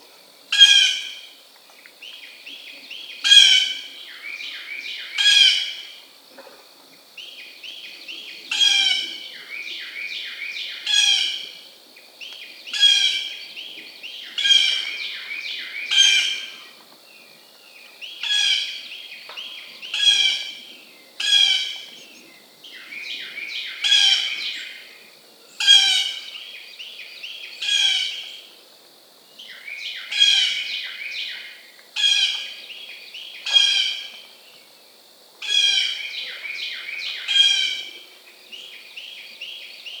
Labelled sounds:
Blue Jay (Cyanocitta cristata)
- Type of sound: call
- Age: adult
- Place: Fort Drum Marsh, Indian River County, Florida, United States
- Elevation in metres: 20
- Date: 2022-03-05 07:54
- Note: Bird calling from edge of swamp in dry pine hammock